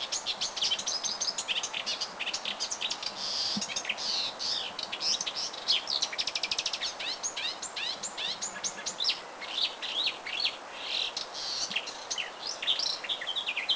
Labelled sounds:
Marsh Warbler (Acrocephalus palustris)
- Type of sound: song